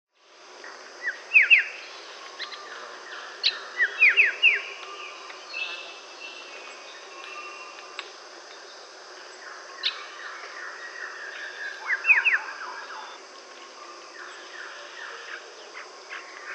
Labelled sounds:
White-headed Starling (Sturnia erythropygia)
- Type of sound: call
- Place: Road to Chidya Tapu, South Andaman County, Andaman and Nicobar Islands, India
- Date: 2017-04-25 6:00
- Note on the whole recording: Not sure if all calls are of the Starling